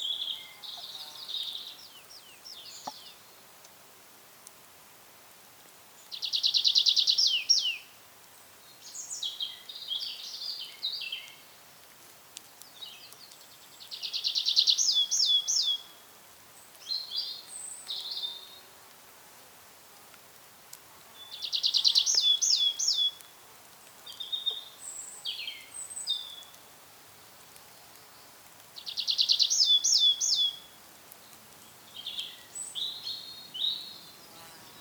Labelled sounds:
Tree Pipit (Anthus trivialis)
- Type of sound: song